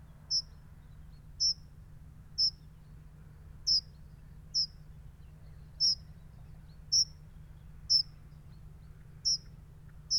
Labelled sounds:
Dunnock (Prunella modularis)